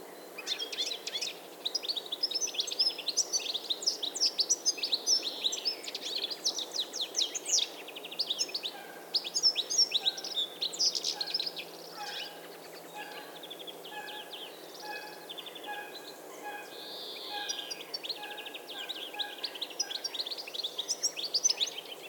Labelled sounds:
European Goldfinch (Carduelis carduelis)
- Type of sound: song
- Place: Cudrefin VD, Switzerland
- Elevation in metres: 440
- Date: 2021-02-25 15:00